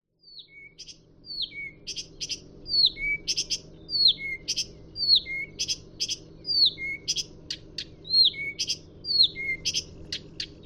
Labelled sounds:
Blyth's Reed Warbler (Acrocephalus dumetorum)
- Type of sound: song
- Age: adult
- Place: Mässingsbo (near Sjönsbo), Hedemora Municipality, Dalarnas län, Sweden
- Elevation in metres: 100
- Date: 2020-06-21 00:30